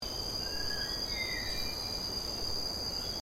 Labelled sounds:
Fire-crested Alethe (Alethe castanea)
- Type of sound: song
- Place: Mbam et Djerem National Park, WCS research station for Chimpanzee studies, main camp, Cameroon
- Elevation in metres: 750
- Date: 2019-03-05 06:30
- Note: Same male as XC498860, but shorter cut